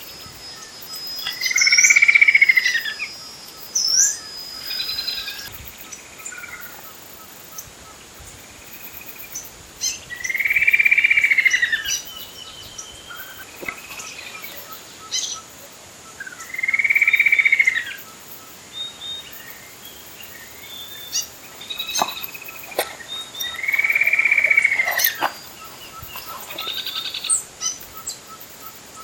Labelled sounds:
Black-capped Antwren (Herpsilochmus atricapillus)
- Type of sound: song
- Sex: male
- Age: adult
- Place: Santa Rita do Novo Destino, Goiás, Chácara Jayrson, Brazil
- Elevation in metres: 500
- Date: 2020-06-10 9:42